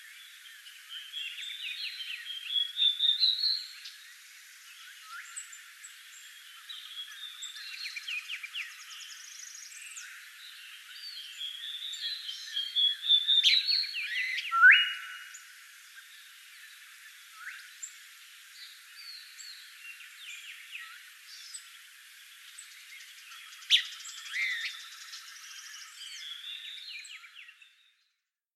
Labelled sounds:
Pacific Elaenia (Myiopagis subplacens)
- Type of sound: call